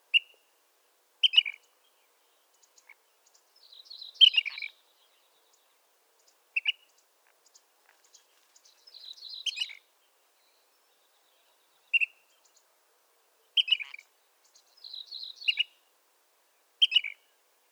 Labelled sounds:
Ash-throated Flycatcher (Myiarchus cinerascens)
- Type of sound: dawn song